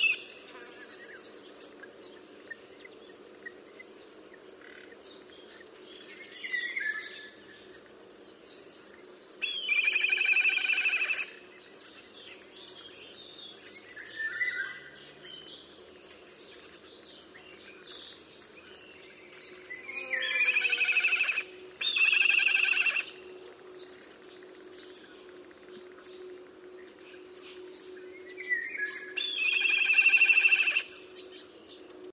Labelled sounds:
Black Kite (Milvus migrans)
- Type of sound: call